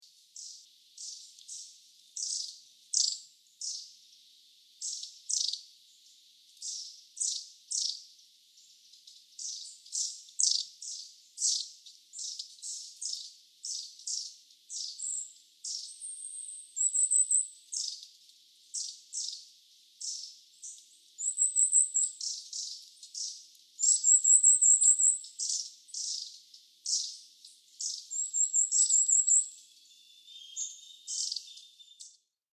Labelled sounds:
Long-tailed Tit (Aegithalos caudatus)
- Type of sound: call
- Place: Zeebrugge Achterhaven West-Vlaanderen, Belgium
- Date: 2007-11-02 12:25